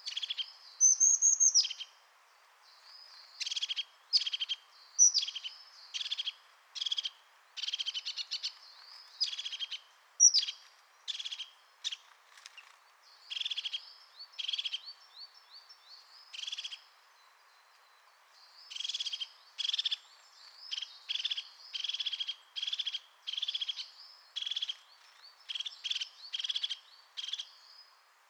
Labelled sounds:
European Crested Tit (Lophophanes cristatus)